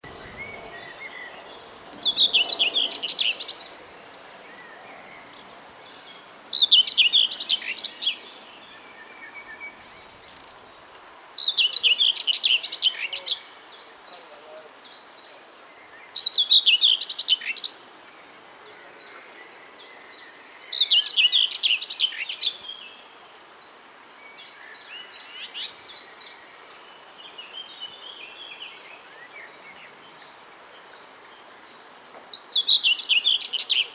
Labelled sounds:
Common Whitethroat (Curruca communis)
- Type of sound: song
- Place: D, NW, GL, Orchard near Benninghausen, Germany
- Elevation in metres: 190
- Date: 2021-05-29 13:41